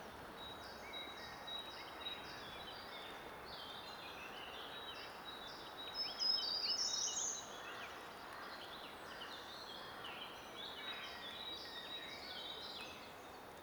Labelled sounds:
Short-toed Treecreeper (Certhia brachydactyla)
- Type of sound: song
- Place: Gmina Bestwina (near Janowice), Powiat bielski, Śląskie, Poland
- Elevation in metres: 320
- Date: 2022-04-24 08:00